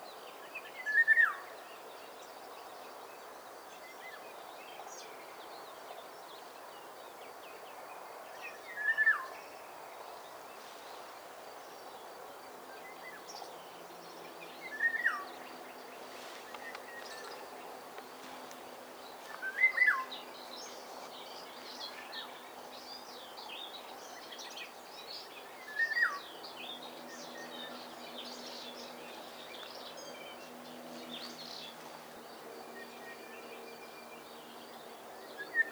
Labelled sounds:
Eurasian Golden Oriole (Oriolus oriolus)
- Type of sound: song
- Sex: male
- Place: Arrondissement de Narbonne (near Fleury), Aude, Occitanie, France
- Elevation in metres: 0
- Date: 2023-05-29 10:30